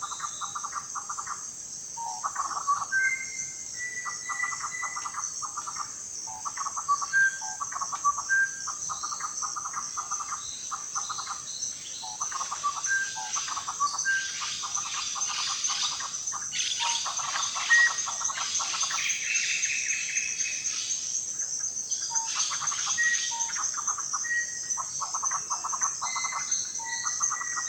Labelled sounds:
Song Wren (Cyphorhinus phaeocephalus)